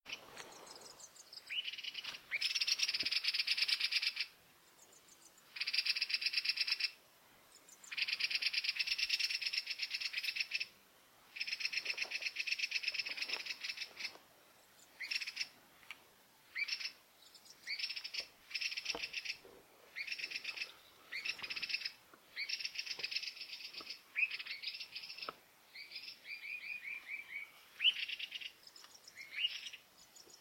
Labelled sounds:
Manipur Fulvetta (Fulvetta manipurensis)
- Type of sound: call
- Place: Mayodia Pass, Arunachal Pradesh, India
- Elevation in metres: 2400
- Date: 2015-11-24 6:30